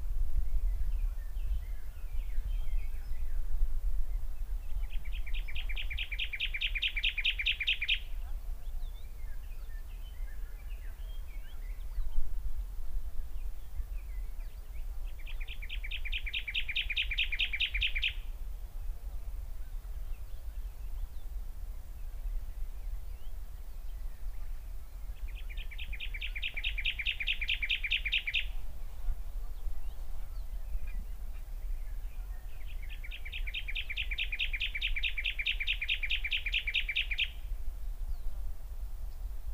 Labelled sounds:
Bangwa Forest Warbler (Bradypterus bangwaensis)
- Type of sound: song